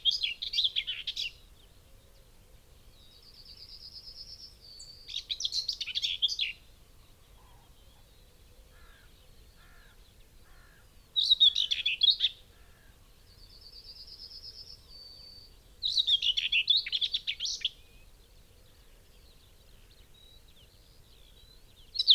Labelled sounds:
Common Whitethroat (Curruca communis)